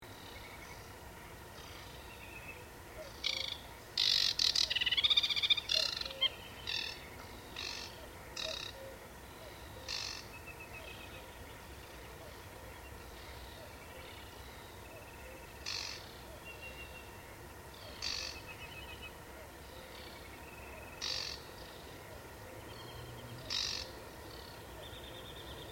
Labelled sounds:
Aquatic Warbler (Acrocephalus paludicola)
- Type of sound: song
- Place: Biebrza Marshes, Poland
- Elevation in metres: 110
- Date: 2008-06-06 21:11
- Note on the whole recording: Singing male from a peatbog